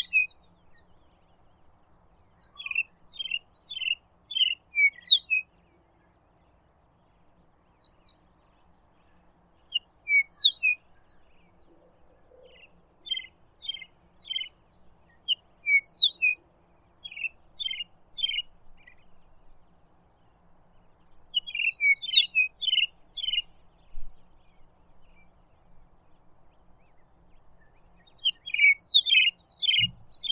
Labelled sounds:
Eastern Meadowlark (Sturnella magna)
- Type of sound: song